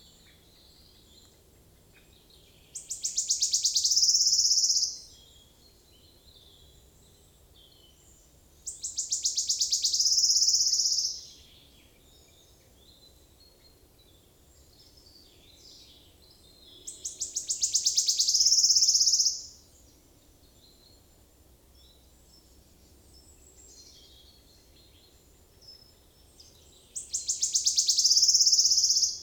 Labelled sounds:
Wood Warbler (Phylloscopus sibilatrix)
- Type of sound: song